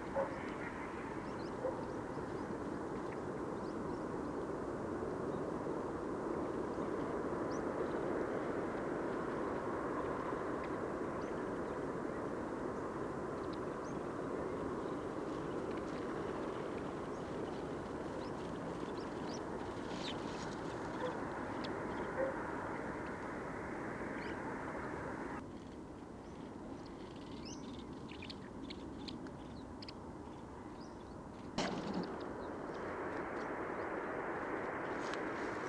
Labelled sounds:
Lapland Longspur (Calcarius lapponicus)
- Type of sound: flight call